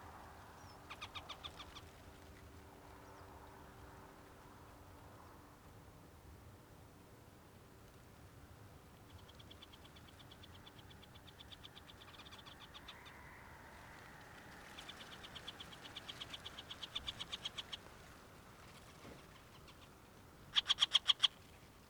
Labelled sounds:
Montagu's Harrier (Circus pygargus)